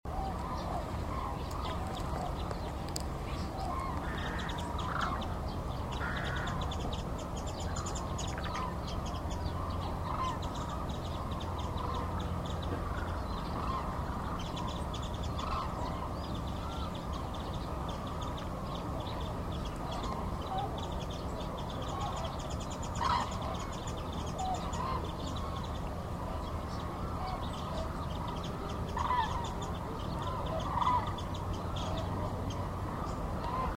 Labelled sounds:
Warbling White-eye (Zosterops japonicus)
- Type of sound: call
- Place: Arasaki Crane Center, Kagoshima Prefecture, Japan
- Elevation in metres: 0
- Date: 2015-01-16 09:30
- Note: Calling in a Camellia hedge on a beautiful clear and still winter's day